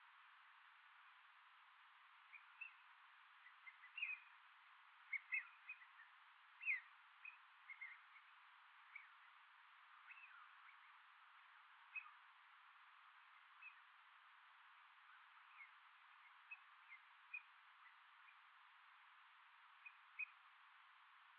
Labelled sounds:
Eurasian Wigeon (Mareca penelope)
- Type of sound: nocturnal flight call
- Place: Rödental, Annawerk (near Rödental), Oberfranken, Bayern, Germany
- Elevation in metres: 320
- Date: 2022-03-18 02:30